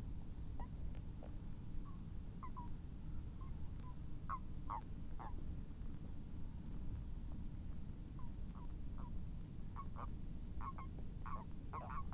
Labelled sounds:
Common Toad (Bufo bufo)
- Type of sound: advertisement call